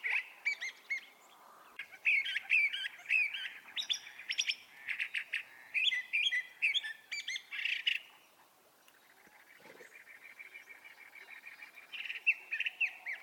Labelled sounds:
Curve-billed Thrasher (Toxostoma curvirostre)
- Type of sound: song